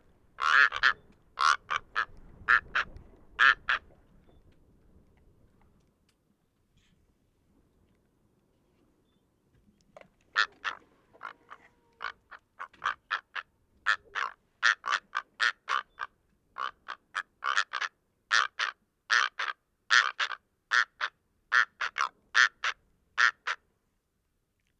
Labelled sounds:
Karoo Korhaan (Eupodotis vigorsii)
- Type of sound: call